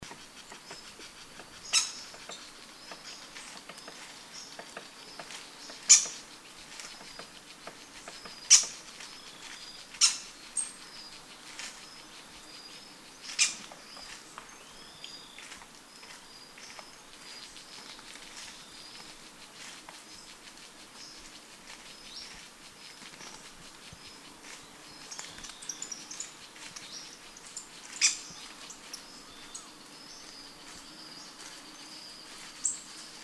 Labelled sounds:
Buff-browed Foliage-gleaner (Syndactyla rufosuperciliata)
- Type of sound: chamado
- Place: Núcleo Caboclos - PETAR, Apiai-SP, São Paulo, Brazil
- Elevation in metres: 830
- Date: 2017-03-23 09:20
- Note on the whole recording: remarks:Aparentemente o chamado de forrageo; habitat:Mata Atlântica - altitude; recorder:Sony PCM-M10; microphone:Sennheiser ME-066; volume setting:5.; weather:Nublado